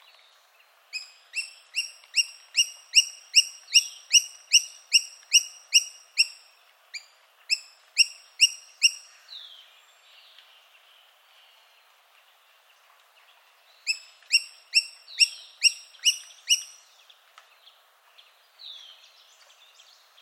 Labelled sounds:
Frances's Sparrowhawk (Accipiter francesiae)
- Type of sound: call
- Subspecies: pusillus
- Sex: female
- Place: Pomoni, Anjouan, Comoros
- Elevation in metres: 460
- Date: 2017-10-15 14:00